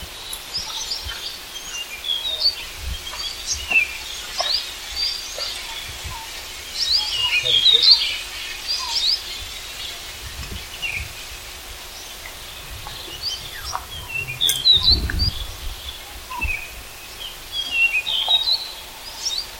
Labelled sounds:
Pied Bush Chat (Saxicola caprata)
- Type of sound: song
- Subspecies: burmanicus
- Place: Tmat Boey, Preah Vihear Province, Cambodia
- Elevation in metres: 70
- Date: 2015-02-08 08:30